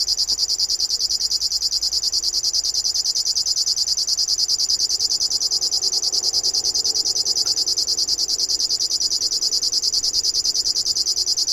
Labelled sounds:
River Warbler (Locustella fluviatilis)
- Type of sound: song
- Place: Gmina Lewin Kłodzki (near Gołaczów, Kłodzko County), Kłodzko County, Lower Silesian Voivodeship, Poland
- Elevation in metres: 420
- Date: 2014-06-14 00:30